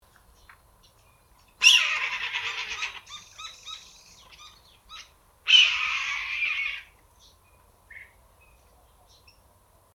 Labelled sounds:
Red-tailed Hawk (Buteo jamaicensis)
- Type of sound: call
- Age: adult
- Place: Martinez Lake, Yuma County, Arizona, United States
- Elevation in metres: 60
- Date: 2021-05-03 08:00
- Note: About 15m away in flight after being chased from perch in large willow by a Western Kingbird